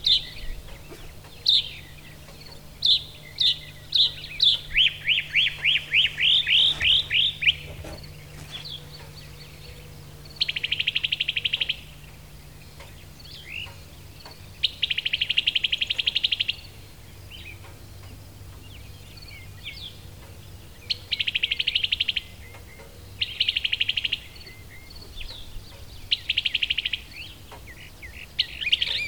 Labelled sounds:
Northern Mockingbird (Mimus polyglottos)
- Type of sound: song